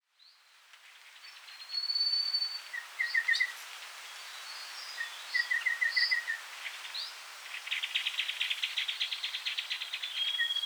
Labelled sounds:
Golden Babbler (Cyanoderma chrysaeum)
- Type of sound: song
- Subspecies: frigidum
- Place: Sumatra, Kabupaten Dairi, Sumatera Utara, Indonesia
- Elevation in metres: 1700
- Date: 2019-09-14 08:00